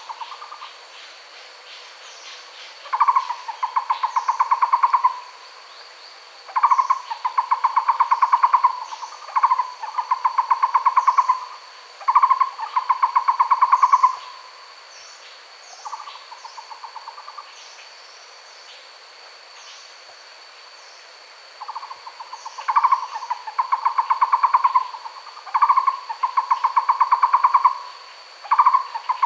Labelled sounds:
Chinese Barbet (Psilopogon faber)